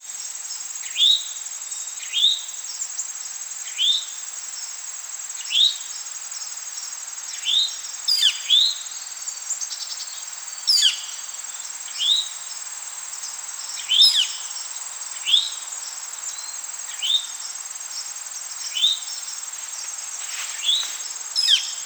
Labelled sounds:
Eastern Towhee (Pipilo erythrophthalmus)
- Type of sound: call
- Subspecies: erythrophthalmus
- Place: Collman Meadow Trail, United States
- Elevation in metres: 110
- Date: 2023-10-15 10:30
- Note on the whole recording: Calling from ~15 ft, not seen in proper habitat